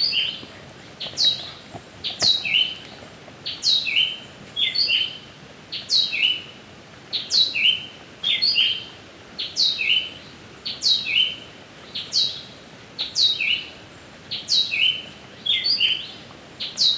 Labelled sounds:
Grey-breasted Wood Wren (Henicorhina leucophrys)
- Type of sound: song